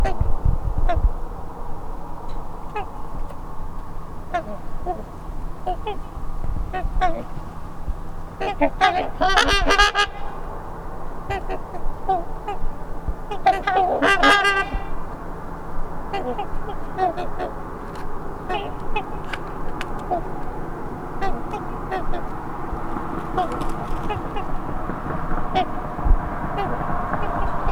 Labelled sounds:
Trumpeter Swan (Cygnus buccinator)
- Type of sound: Wing sounds of a pair landing at about 40 seconds. Some wind and traffic noise
- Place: Jackson Hole & Greater Yellowstone Visitor Center (near Jackson), Teton County, Wyoming, United States
- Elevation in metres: 1900
- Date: 2021-11-25 02:00
- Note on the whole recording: Family of Trumpeter Swans (2 adults, 3 juveniles) vocalizing from beginning of recording. Another pair of adults landed at about 40 seconds, and their wingsounds and splashing can be heard. A few Barrow's Goldeneyes and Common Mergansers swimming nearby, but they were silent. Flat Creek mostly iced over, just a small area of open water. The swan family was on the ice. Two recordings were made within one minute of each other, and the second was appended to the first after 1 second silence. No filtering